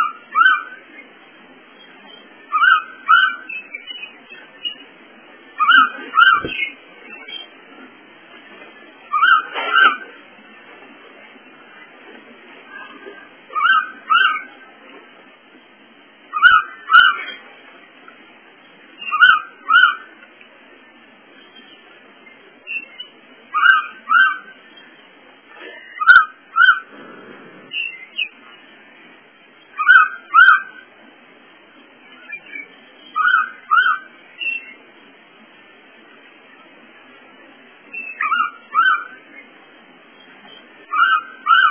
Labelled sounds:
Mangrove Pitta (Pitta megarhyncha)
- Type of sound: song